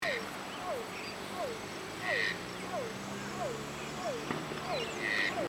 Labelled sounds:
Green-billed Toucan (Ramphastos dicolorus)
- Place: Baixo Fruteira - Laurentino - Santa Catarina, Brazil
- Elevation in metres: 390
- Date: 2008-01-03 13:30